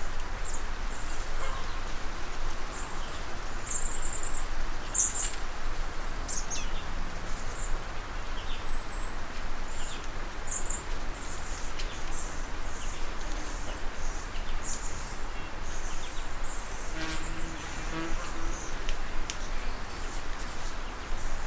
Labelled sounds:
Chestnut-backed Chickadee (Poecile rufescens)
- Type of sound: call